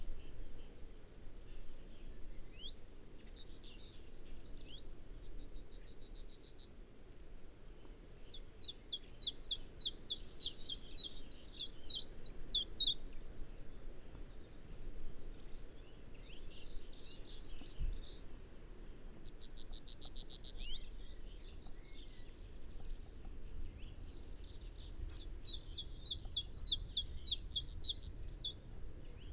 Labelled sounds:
Common Chiffchaff (Phylloscopus collybita)
- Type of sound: call, song
- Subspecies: collybita
- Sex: male
- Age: adult
- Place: Ryedale District (near Helperthorpe), North Yorkshire, England, United Kingdom
- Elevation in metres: 80
- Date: 2022-05-29 07:24
- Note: Chiffchaff call ... song ... not edited ... background noise ... recorded close to nest site